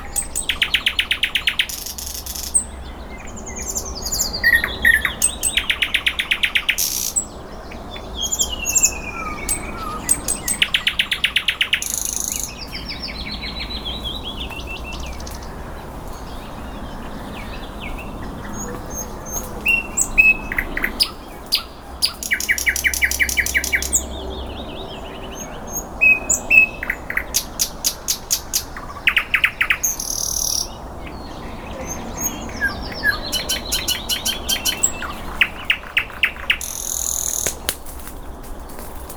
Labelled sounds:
Thrush Nightingale (Luscinia luscinia)
- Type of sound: song